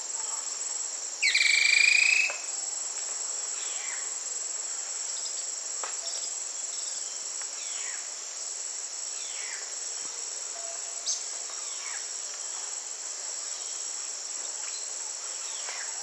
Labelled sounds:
Johannes's Tody-Tyrant (Hemitriccus iohannis)
- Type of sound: song
- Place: Reserva Natural Palmarí, Rio Javarí, AM, Brazil
- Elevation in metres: 80
- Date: 2018-09-24 07:00